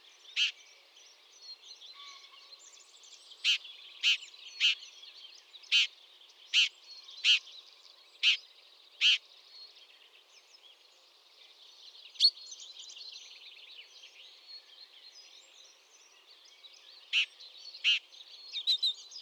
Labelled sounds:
Red-backed Shrike (Lanius collurio)